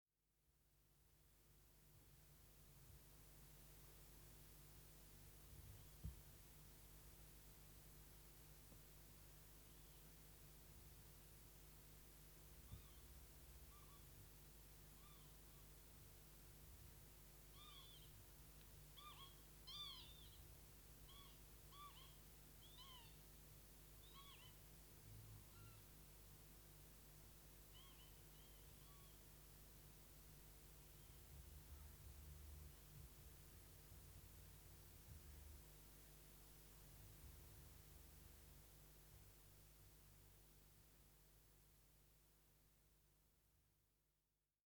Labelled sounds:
Northern Lapwing (Vanellus vanellus)
- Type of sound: nocturnal flight call
- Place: Rùm, Highland Council, Scotland, United Kingdom
- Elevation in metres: 10
- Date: 2021-07-08 23:03